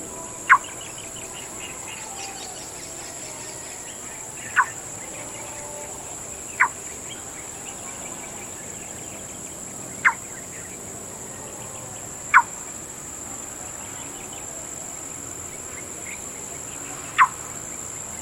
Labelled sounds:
Striated Grassbird (Megalurus palustris)
- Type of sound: call
- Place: Mount Makiling, Luzon, Philippines
- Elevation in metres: 1000
- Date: 2016-02-20 16:30